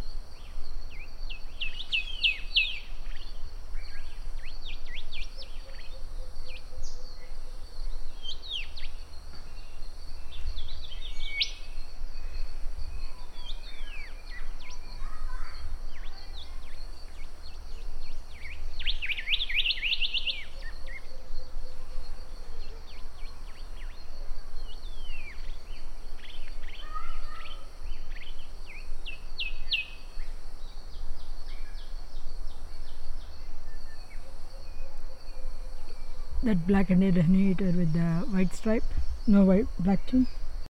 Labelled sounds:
Rufous Whistler (Pachycephala rufiventris)
- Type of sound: song